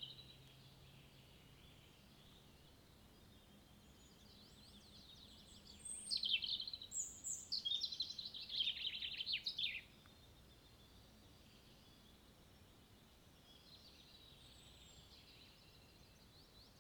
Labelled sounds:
European Robin (Erithacus rubecula)
- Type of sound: song